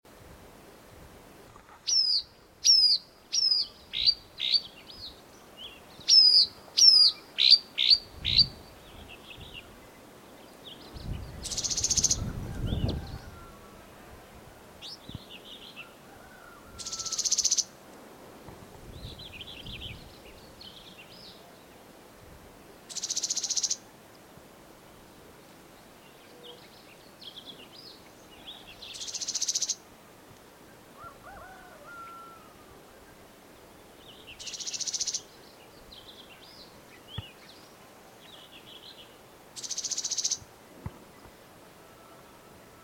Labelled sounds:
Lynes's Cisticola (Cisticola distinctus)
- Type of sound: call, song
- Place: Kikuyu Escarpment, Kenya
- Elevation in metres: 2240
- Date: 2014-11-10 12:00
- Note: One of several vocal and agitated birds on this area of the slopes